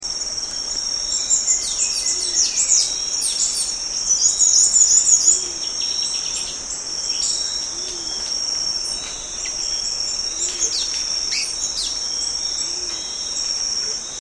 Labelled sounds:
Luzon Striped Babbler (Zosterornis striatus)
- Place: Hamut, Baliuag, Sierra Madre Mountains, Luzon, Philippines
- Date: 2009-05-12 07:00
- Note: CAMP 1